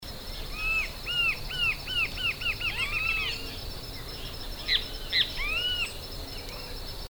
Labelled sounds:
Rufous-capped Antshrike (Thamnophilus ruficapillus)
- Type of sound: song
- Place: Campo Mourão, estado do Paraná., Brazil
- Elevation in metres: 630
- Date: 2010-08-14 17:00